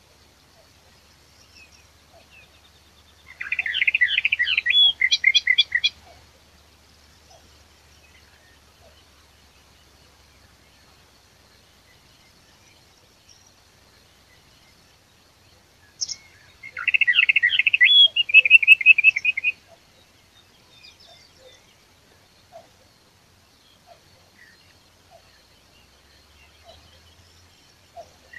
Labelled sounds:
Eastern Orphean Warbler (Curruca crassirostris)
- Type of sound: song